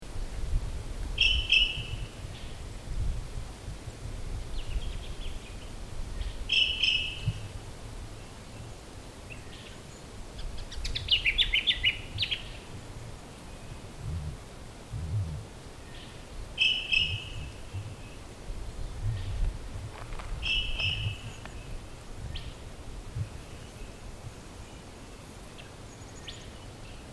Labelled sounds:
Grey Currawong (Strepera versicolor)
- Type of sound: call, flight call
- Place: Guildford, Hepburn Shire, Victoria, Australia
- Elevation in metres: 360
- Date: 2019-10-30 13:30
- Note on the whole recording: Habitat mixed forest and open grassy areas. A group of at least six Grey Currawongs, probably more than one of them calling. Fine, warm conditions